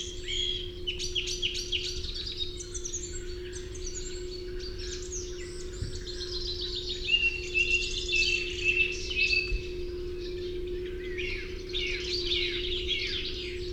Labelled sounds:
Song Thrush (Turdus philomelos)
- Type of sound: song